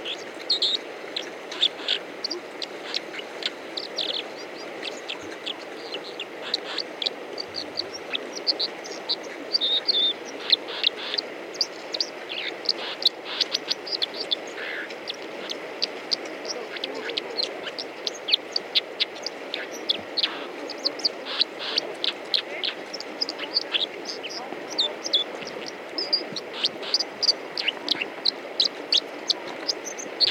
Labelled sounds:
White-throated Dipper (Cinclus cinclus)
- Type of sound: song